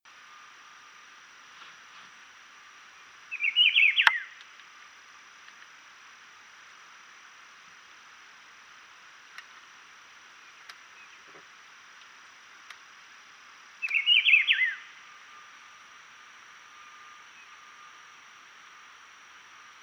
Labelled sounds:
Rufous-browed Peppershrike (Cyclarhis gujanensis)
- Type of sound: call
- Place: San Salvador de Jujuy, Doctor Manuel Belgrano, Jujuy, Argentina
- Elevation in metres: 1400
- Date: 2015-05-19 10:30